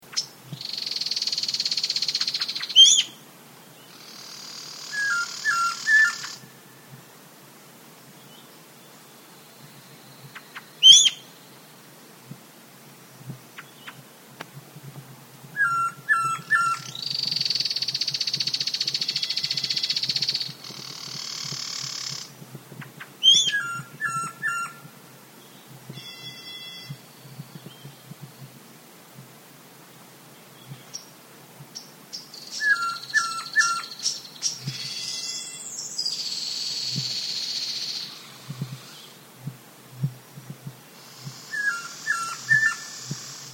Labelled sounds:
Streaked Tuftedcheek (Pseudocolaptes boissonneautii)
- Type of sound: song
- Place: Old rd Cochabamba - V. Tunari, Camp 2; Carrasco NP, Cochabamba, Bolivia
- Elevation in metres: 2000
- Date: 1996-09-07 6:50
- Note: After playback. Score for first two recorded songs. Last one quite different, pitch increases then decreases again